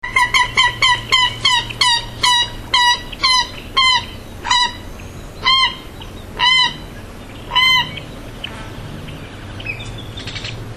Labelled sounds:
Common Gallinule (Gallinula galeata)
- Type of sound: call
- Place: Bosque del Apache NWR, United States
- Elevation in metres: 1400
- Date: 2016-05-13 16:30